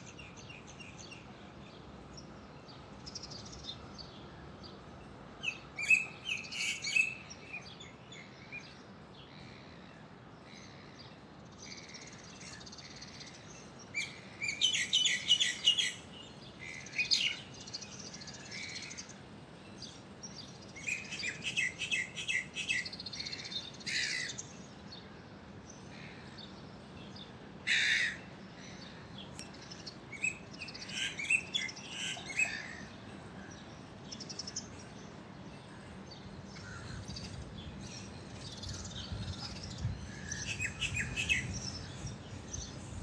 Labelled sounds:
Common Myna (Acridotheres tristis)
- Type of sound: song